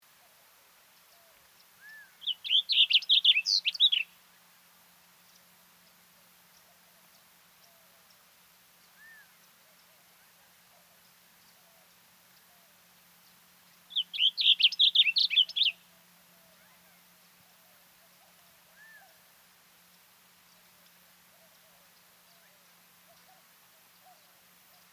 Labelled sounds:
Blue Grosbeak (Passerina caerulea)
- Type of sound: song
- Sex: male
- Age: adult
- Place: Ehrenberg, La Paz County, Arizona, United States
- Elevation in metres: 70
- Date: 2020-05-06 08:00
- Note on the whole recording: About 7m away on edge of scrubby field adjacent to mesquite bosque